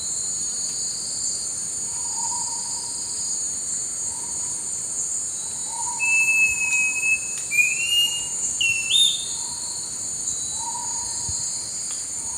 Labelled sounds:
Brown-winged Schiffornis (Schiffornis turdina)
- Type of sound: song